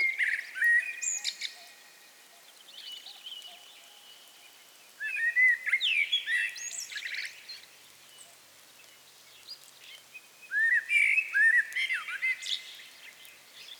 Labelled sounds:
Common Blackbird (Turdus merula)
- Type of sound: song